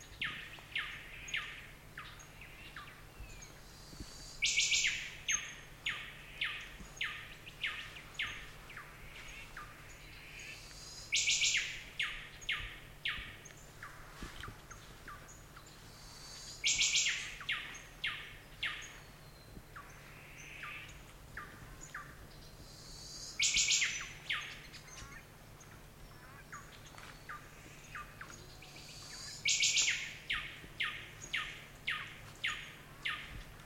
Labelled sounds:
Regent Whistler (Pachycephala schlegelii)
- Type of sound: song